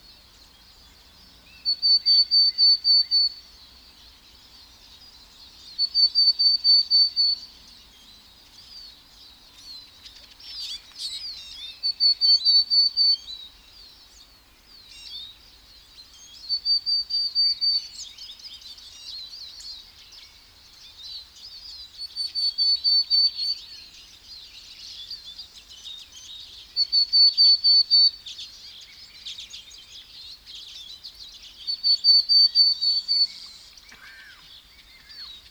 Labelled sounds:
Willow Tit (Poecile montanus)
- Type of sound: song